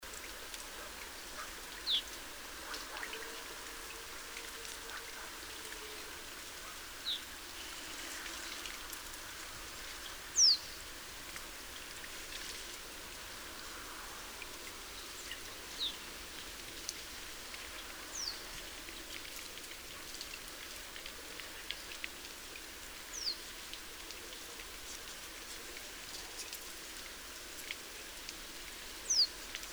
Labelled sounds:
Common Reed Bunting (Emberiza schoeniclus)
- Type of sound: call
- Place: Stawy w miejscowości Wilga, Ponds in Golden Oriole village, Poland
- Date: 2012-10-28 17:00
- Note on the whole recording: two types of call alarm and communication